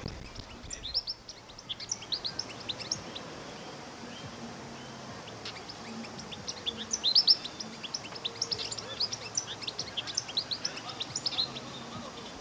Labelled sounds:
Scrub Euphonia (Euphonia affinis)
- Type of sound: song